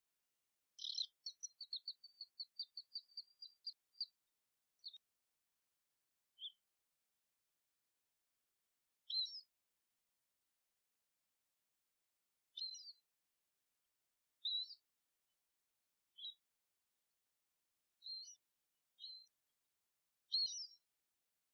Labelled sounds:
Black Tern (Chlidonias niger)
- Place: Ombrée d'Anjou, Maine-et-Loire, Pays de la Loire, France
- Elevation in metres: 50
- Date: 2019-08-27 13:30